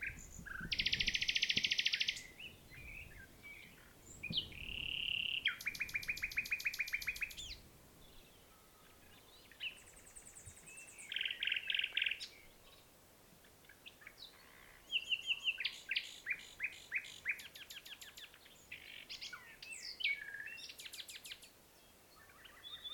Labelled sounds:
Common Nightingale (Luscinia megarhynchos)
- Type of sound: song